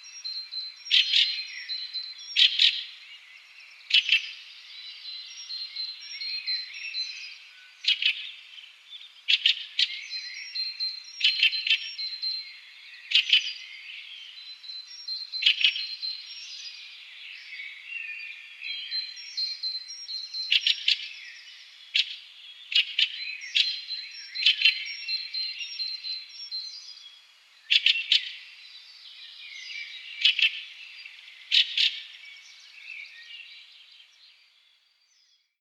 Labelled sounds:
Fieldfare (Turdus pilaris)
- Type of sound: call